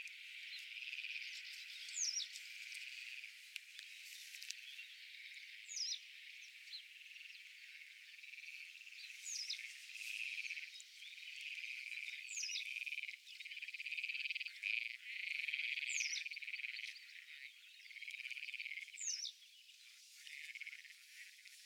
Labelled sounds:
Citrine Wagtail (Motacilla citreola)
- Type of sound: call